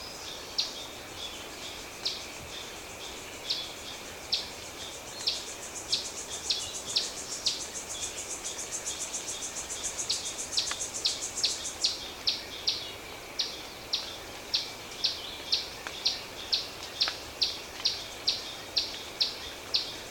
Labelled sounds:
Common Bush Tanager (Chlorospingus flavopectus)